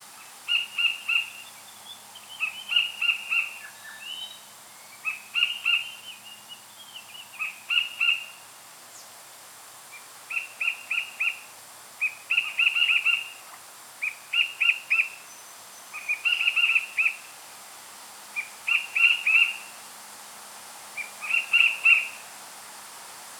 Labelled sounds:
Torresian Kingfisher (Todiramphus sordidus)
- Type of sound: call
- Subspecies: sordidus
- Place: Donnybrook, Moreton Bay Regional, Queensland, Australia
- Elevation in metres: 0
- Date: 2018-09-08 11:30
- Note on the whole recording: Two birds calling from mangroves